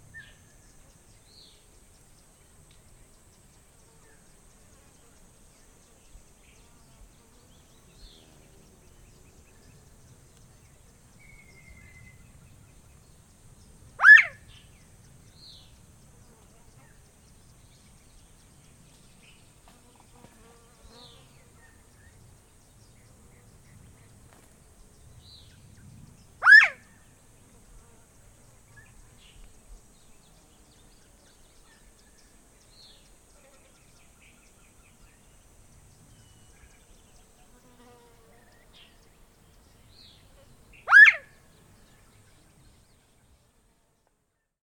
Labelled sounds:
Elegant Quail (Callipepla douglasii)
- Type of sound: call